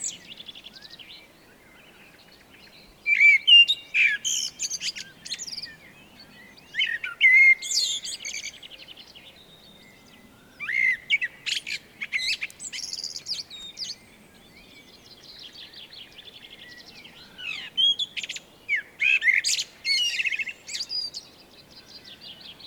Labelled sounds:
Common Blackbird (Turdus merula)
- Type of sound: song